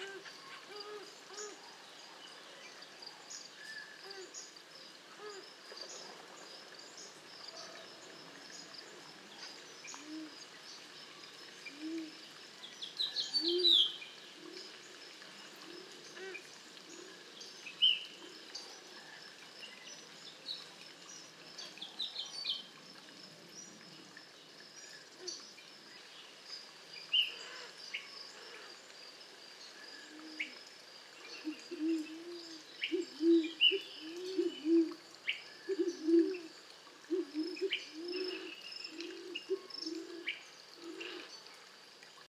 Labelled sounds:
Band-tailed Pigeon (Patagioenas fasciata)